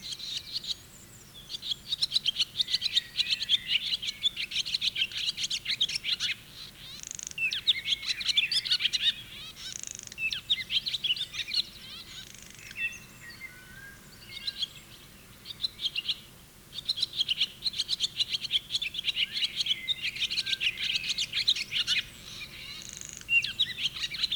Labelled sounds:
Barn Swallow (Hirundo rustica)
- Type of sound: song